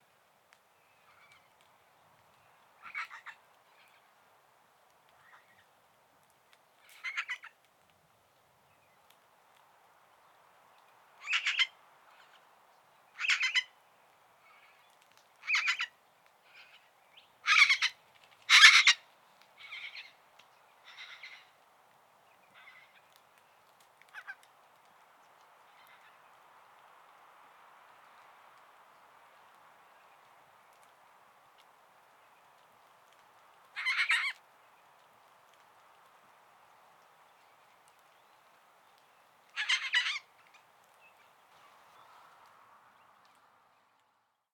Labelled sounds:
Major Mitchell's Cockatoo (Lophochroa leadbeateri)
- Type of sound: call
- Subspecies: leadbeateri
- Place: Bogan Gate, New South Wales, Australia
- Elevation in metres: 220
- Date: 2017-09-15 15:15
- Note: Birds feeding on exotic pines. Bill clicks can be heard as they demolish the cones to extract the seed